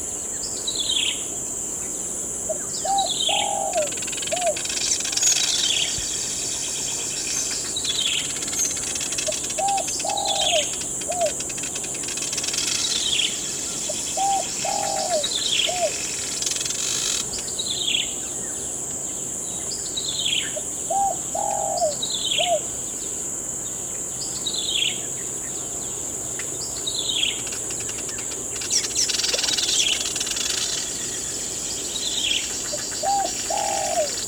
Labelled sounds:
Golden-backed Weaver (Ploceus jacksoni)
- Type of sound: song